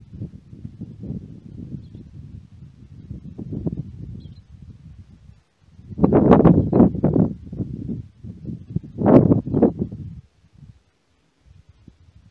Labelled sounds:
Grey Partridge (Perdix perdix)
- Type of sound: flight call
- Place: San Marcello Piteglio, Provincia di Pistoia, Toscana, Italy
- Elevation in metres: 1600
- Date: 2018-11-18 14:00
- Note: Good evening, I would like your opinion on this verse recorded Sunday on the path 66 CAI that leads to the Scaffaiolo's lake (PT) N_Appennine, to 1670 mslm. Unfortunately I was immersed in the clouds and the temperature was around -8 °C. Strong frosty gusts. I have my own idea, but I would like to read other opinions. Thanks